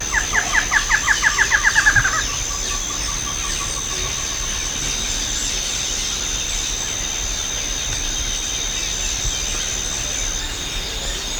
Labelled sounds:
Bar-crested Antshrike (Thamnophilus multistriatus)
- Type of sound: call
- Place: Hotel Tinamú Birding Nature Reserve, Colombia
- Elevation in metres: 1248
- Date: 2015-01-12 10:34
- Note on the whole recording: Secundary forest, close to Hotel Buildings, near trail edge